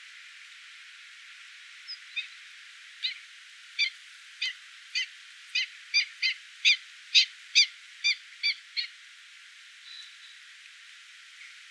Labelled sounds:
Black-winged Stilt (Himantopus himantopus)
- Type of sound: alarm call
- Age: adult
- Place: De Blankaart, Diksmuide, West-Vlaanderen, Belgium
- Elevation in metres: 0
- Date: 2022-04-29
- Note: AUDACITY : Filtre haut 1500 Hz à 48 dB